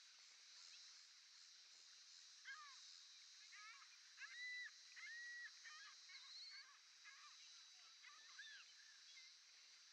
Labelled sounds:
Ring-billed Gull (Larus delawarensis)
- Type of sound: call, long call
- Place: Prewitt Reservoir, Washington County, Colorado, United States
- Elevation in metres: 1200
- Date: 2016-08-03 16:05